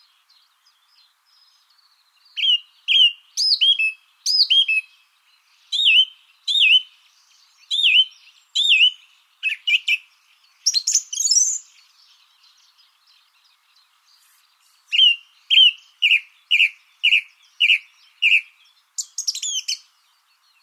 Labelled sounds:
Song Thrush (Turdus philomelos)
- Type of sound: song